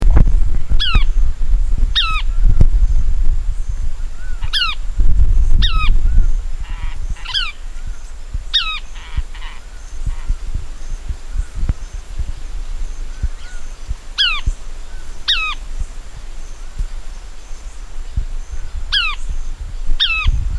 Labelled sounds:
White-lored Spinetail (Synallaxis albilora)
- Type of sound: song
- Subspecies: simoni
- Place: Estação de Pesquisa do Canguçu - Pium - Tocantins State, Brazil
- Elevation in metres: 180
- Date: 2009-11-06 11:00